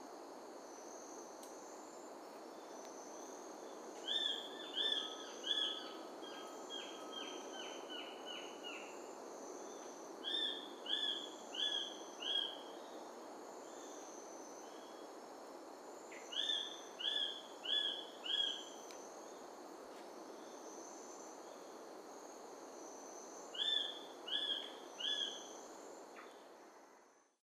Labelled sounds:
Yellow-spotted Honeyeater (Meliphaga notata)
- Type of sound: call